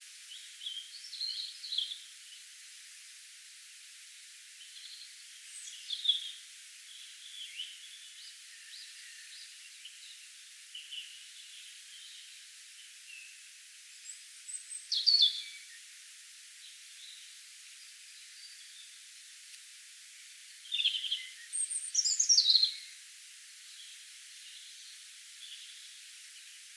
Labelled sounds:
European Robin (Erithacus rubecula)
- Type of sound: song
- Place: Near Neuburg an d. Donau, Germany
- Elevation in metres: 370
- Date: 2015-05-08 21:00
- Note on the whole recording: in mixed forest >>10 km south of 'Neuburg/Donau Bavaria Germany'<< sound was trapped ...."Vielen Dank an Hr. Maximilian R., der meinen recorder Vorort brachte!" -- "Song Thrush: song"